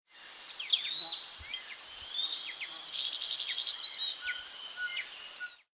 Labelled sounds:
Grey Elaenia (Myiopagis caniceps)
- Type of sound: song
- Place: ACTS Explornapo, Loreto, Peru
- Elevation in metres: 120
- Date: 2010-07-25 7:30